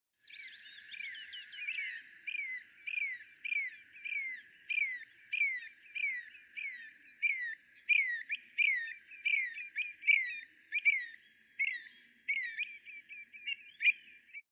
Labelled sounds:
Pied Avocet (Recurvirostra avosetta)
- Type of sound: alarm call
- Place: Smientenplas, Kallo, Oost-Vlaanderen, Belgium
- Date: 2007-04-28 07:05